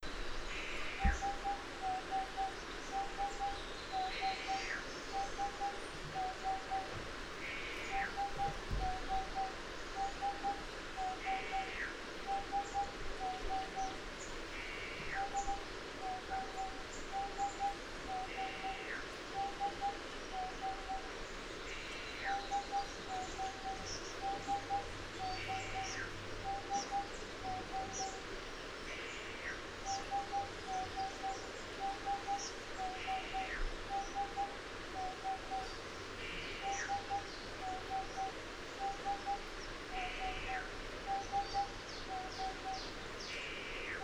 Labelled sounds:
Tropical Boubou (Laniarius major)
- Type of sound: duet, song
- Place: Naro Moru River Lodge, Kieni East, Nyeri County, Kenya
- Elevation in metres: 1900
- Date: 2022-11-19 09:00